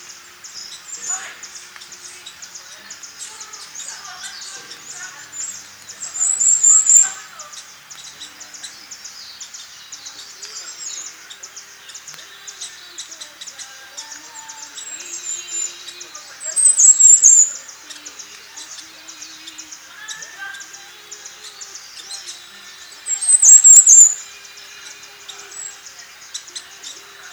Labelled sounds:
Yellow-breasted Warbler (Phylloscopus montis)
- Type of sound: song